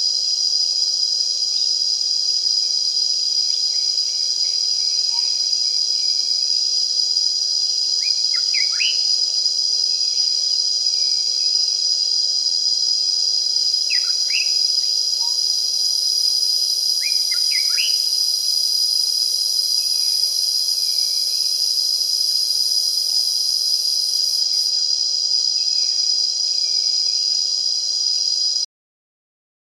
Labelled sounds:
Black-fronted Bushshrike (Chlorophoneus nigrifrons)
- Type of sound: call